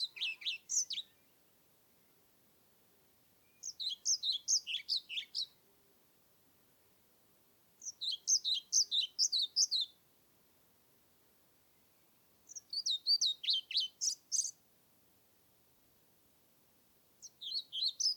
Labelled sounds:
European Pied Flycatcher (Ficedula hypoleuca)
- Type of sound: song